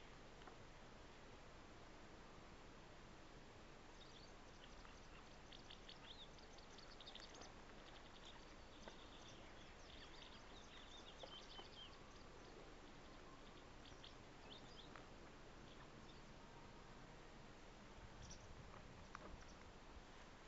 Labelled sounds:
White Wagtail (Motacilla alba)
- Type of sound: song